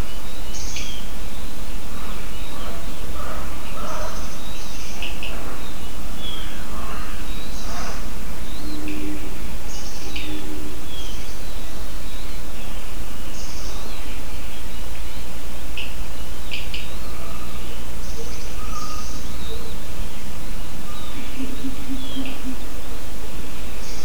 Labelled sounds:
Black-and-orange Flycatcher (Ficedula nigrorufa)
- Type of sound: call